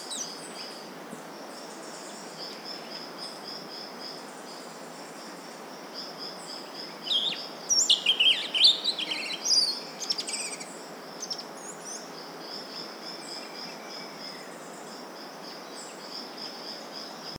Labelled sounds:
Yellow-legged Thrush (Turdus flavipes)
- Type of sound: song